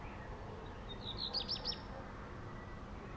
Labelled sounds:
Black Redstart (Phoenicurus ochruros)
- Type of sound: song
- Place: Sainte-Foy-d'Aigrefeuille, Haute-Garonne, Occitanie, France
- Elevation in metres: 170
- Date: 2019-05-14 05:30